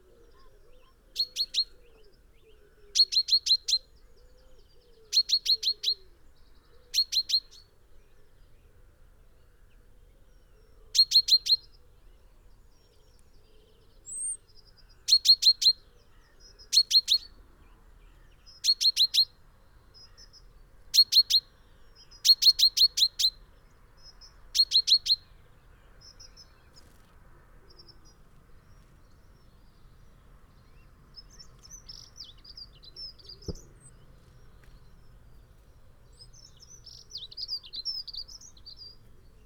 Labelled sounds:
Common Chaffinch (Fringilla coelebs)
- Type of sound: call